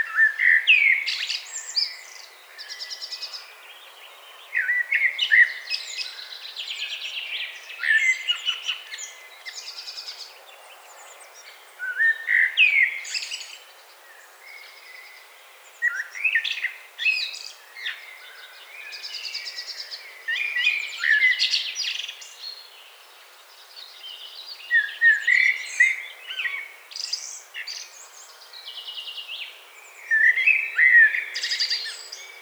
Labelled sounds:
Common Blackbird (Turdus merula)
- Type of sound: song